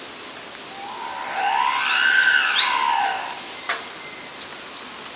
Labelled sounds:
Wattled Guan (Aburria aburri)
- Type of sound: song
- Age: adult
- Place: San Isidro lodge, Napo, Ecuador
- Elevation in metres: 2200
- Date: 2022-02-09 13:00